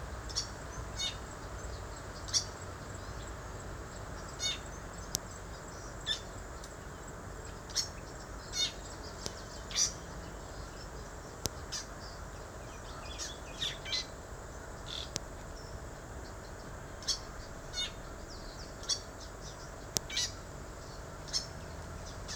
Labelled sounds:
Glossy-backed Drongo (Dicrurus divaricatus)